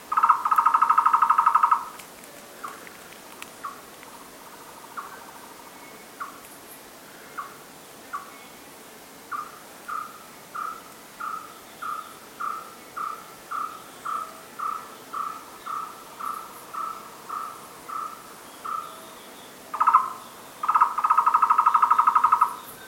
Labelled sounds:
Flame-fronted Barbet (Psilopogon armillaris)
- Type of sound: song
- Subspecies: armillaris
- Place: Gede Pangrango National Park, West Java Province, Java, Indonesia
- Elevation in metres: 1700
- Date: 2014-09-05 14:00
- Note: Same bird as in XC210763